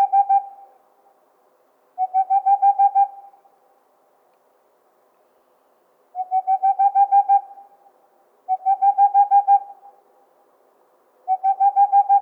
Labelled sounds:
Boreal Owl (Aegolius funereus)
- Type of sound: song